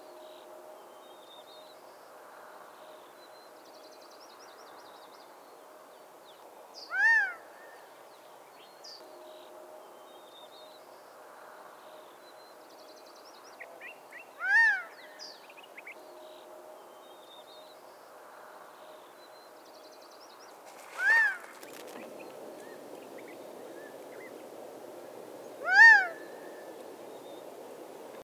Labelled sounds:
Gambel's Quail (Callipepla gambelii)
- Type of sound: call